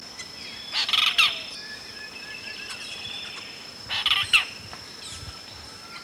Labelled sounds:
Black-bellied Cuckoo (Piaya melanogaster)
- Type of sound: call
- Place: Rio Cristalino Jungle Lodge, Mato Grosso, Brazil
- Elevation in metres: 200
- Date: 2005-07-21 09:00